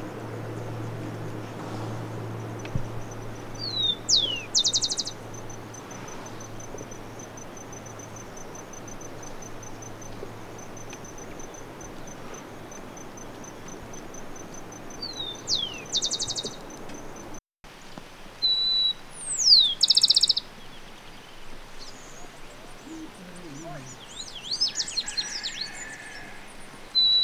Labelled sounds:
Rufous-collared Sparrow (Zonotrichia capensis)
- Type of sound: song